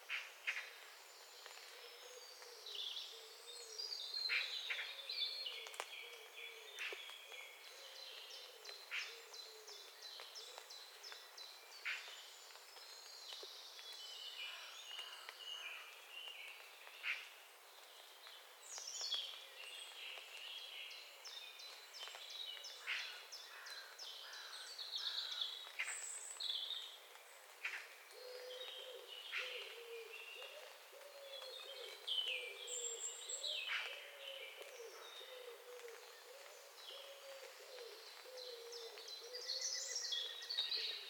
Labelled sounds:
Eurasian Magpie (Pica pica)
- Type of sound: call